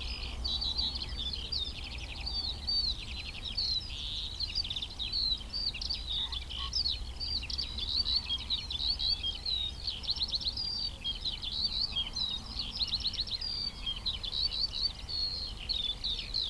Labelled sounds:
Eurasian Skylark (Alauda arvensis)
- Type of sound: song